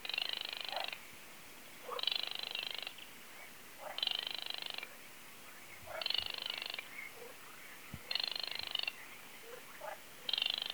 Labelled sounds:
Baillon's Crake (Zapornia pusilla)
- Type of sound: song